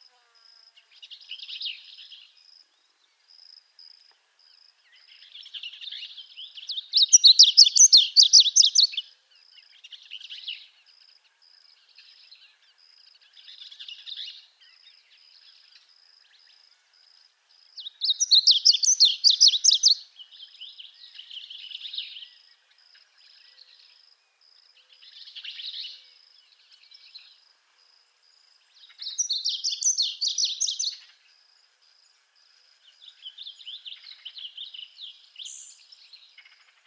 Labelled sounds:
Varied Bunting (Passerina versicolor)
- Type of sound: song